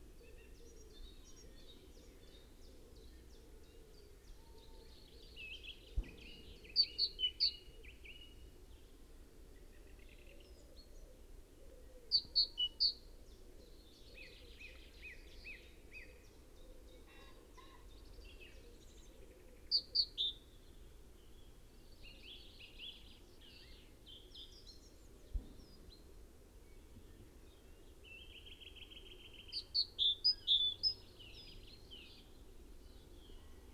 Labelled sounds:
Great Tit (Parus major)
- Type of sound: call